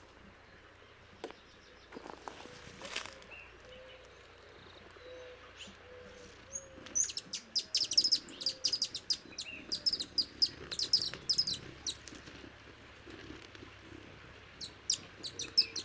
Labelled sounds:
Blue-throated Mountaingem (Lampornis clemenciae)